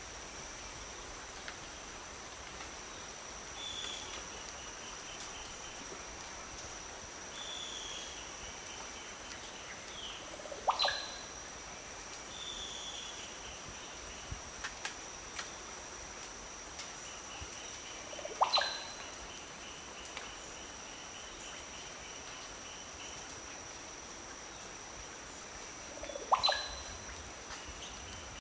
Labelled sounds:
Russet-backed Oropendola (Psarocolius angustifrons)
- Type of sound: song